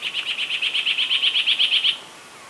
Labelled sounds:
Reunion Cuckooshrike (Lalage newtoni)
- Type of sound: alarm call
- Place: Saint-Denis, Saint Denis, France
- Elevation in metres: 1700
- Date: 2014-11-18 12:00
- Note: Pishing used Zoom H2n (LoCut, 24/96) Audacity (Highpass filter set at 500Hz/6dB ; amplification with peak at -6dB)